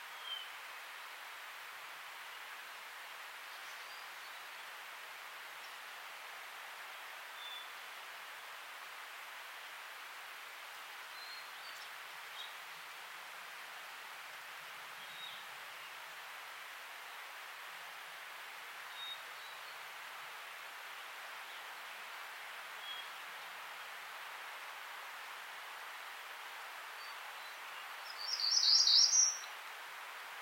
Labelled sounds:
Black-throated Grey Warbler (Setophaga nigrescens)
- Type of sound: song